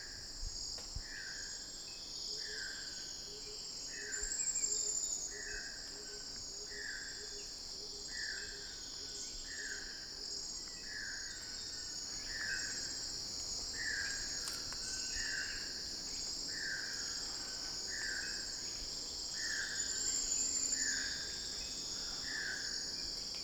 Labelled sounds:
Rufous-backed Stipplethroat (Epinecrophylla haematonota)
- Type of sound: song
- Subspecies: haematonota
- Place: Reserva Nacional Allpahuayo Mishana, km 28 carretera Iquitos Nauta, Loreto, Peru
- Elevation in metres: 150
- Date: 2018-05-23 07:00
- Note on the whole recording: Se observó a la especie en un pequeño parche de bosque sobre arena blanca a 1.5 m. del nivel del suelo aprox. en búsqueda de alimento